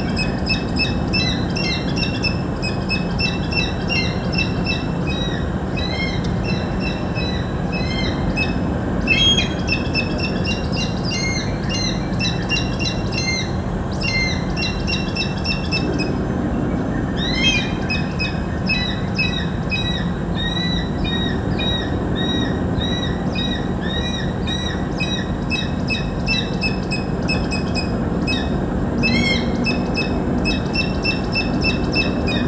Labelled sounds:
Changeable Hawk-Eagle (Nisaetus cirrhatus)